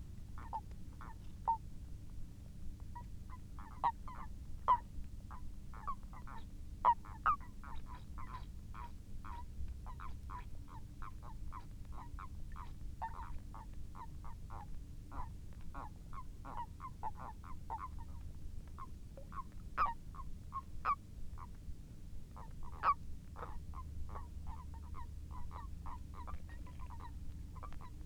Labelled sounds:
Common Toad (Bufo bufo)
- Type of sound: advertisement call